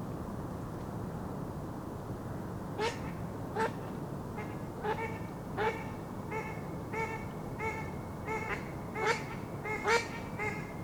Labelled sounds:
Mallard (Anas platyrhynchos)
- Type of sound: autumn call